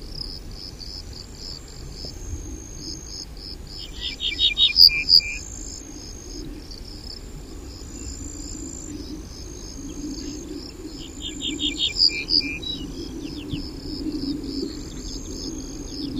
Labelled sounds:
Ortolan Bunting (Emberiza hortulana)
- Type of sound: song